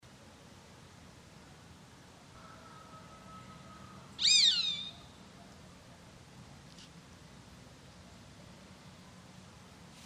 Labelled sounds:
Roadside Hawk (Rupornis magnirostris)
- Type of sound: call, song
- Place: Medellín, Antioquia, Colombia
- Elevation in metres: 2100
- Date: 2016-12-29 13:30
- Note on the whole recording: Saw a lonely roadside hawk (Rupornis magnirostris) on top of an eucaliptus in a small forest near a rural area. A sound of a rooster can be heard at the background